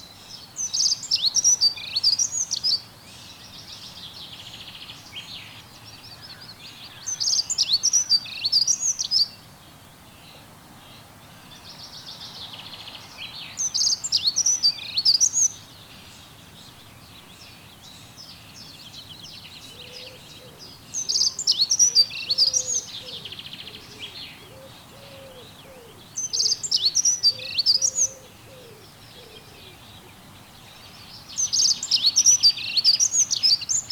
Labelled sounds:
Dunnock (Prunella modularis)
- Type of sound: song